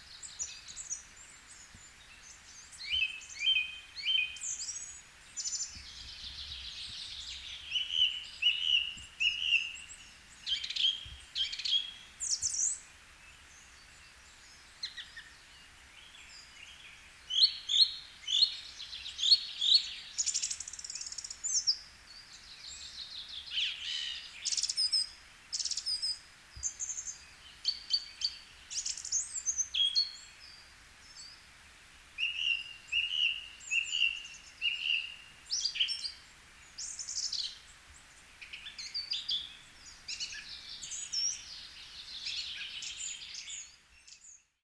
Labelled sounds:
Song Thrush (Turdus philomelos)
- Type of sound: song